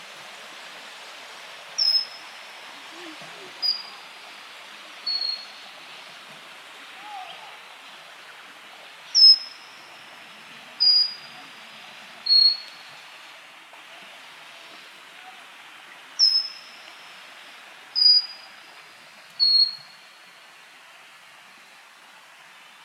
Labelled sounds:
Pygmy Cupwing (Pnoepyga pusilla)
- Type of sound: call
- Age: adult
- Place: Qingcheng Shan, Sichuan, China
- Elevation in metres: 750
- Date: 2016-09-13 10:57